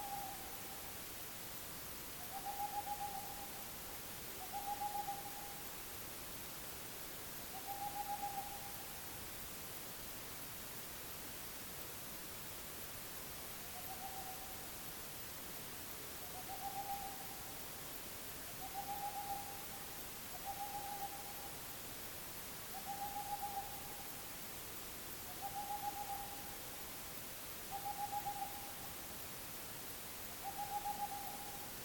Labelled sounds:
Boreal Owl (Aegolius funereus)
- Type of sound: song